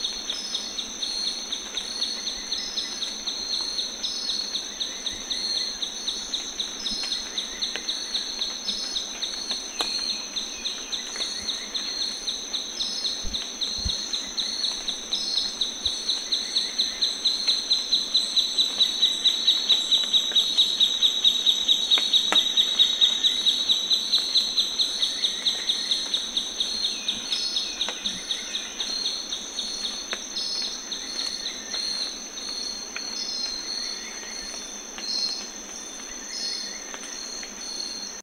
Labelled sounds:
Plain-winged Woodcreeper (Dendrocincla turdina)
- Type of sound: song